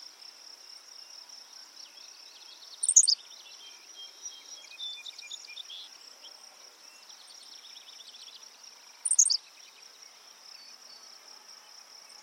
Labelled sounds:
Henslow's Sparrow (Centronyx henslowii)
- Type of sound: song